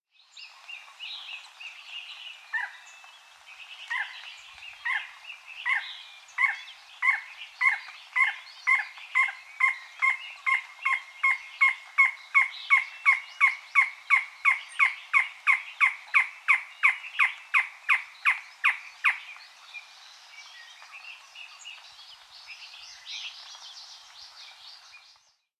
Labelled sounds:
Rufous-vented Tapaculo (Scytalopus femoralis)
- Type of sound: song
- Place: Abra Patricia road, San Martín, Peru
- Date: 2008-01-05 07:00
- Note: ID certainty 100%. (Archiv. tape 526 side A track 85 seq. A)